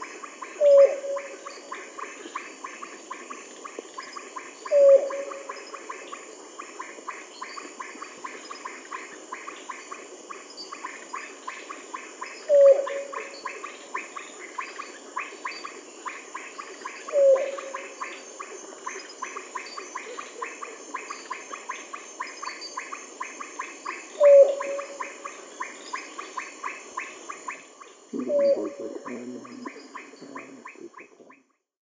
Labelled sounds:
Zigzag Heron (Zebrilus undulatus)
- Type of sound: call